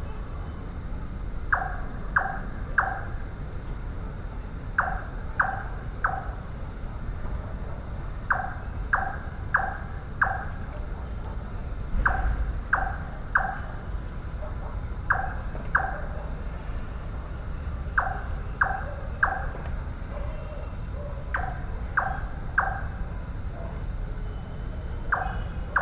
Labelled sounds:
Large-tailed Nightjar (Caprimulgus macrurus)
- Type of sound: call